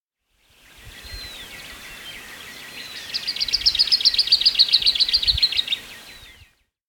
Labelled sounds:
White-winged Triller (Lalage tricolor)
- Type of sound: song
- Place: Irymple, New South Wales, Australia
- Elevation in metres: 190
- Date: 2013-10-11 09:00